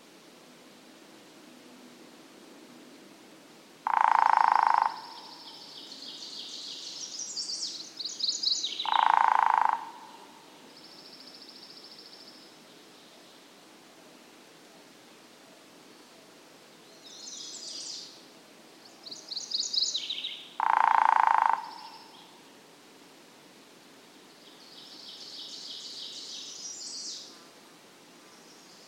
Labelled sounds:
Mourning Warbler (Geothlypis philadelphia)
- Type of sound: song